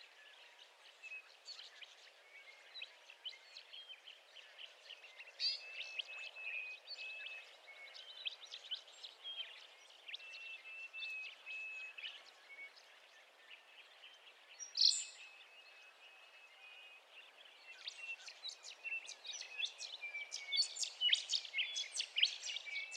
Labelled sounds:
Rufous Songlark (Cincloramphus mathewsi)
- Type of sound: song